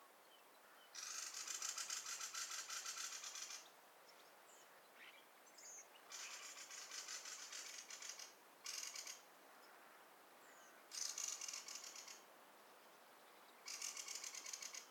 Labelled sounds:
Mistle Thrush (Turdus viscivorus)
- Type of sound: alarm call, call
- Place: Underhill Farm, Peak National Park, Staffordshire, England, United Kingdom
- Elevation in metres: 340
- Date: 2017-12-05 09:00
- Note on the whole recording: scolding from sycamore tree